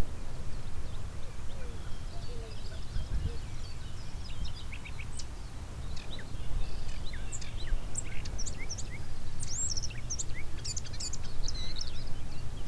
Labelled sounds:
Eurasian Blackcap (Sylvia atricapilla)
- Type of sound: song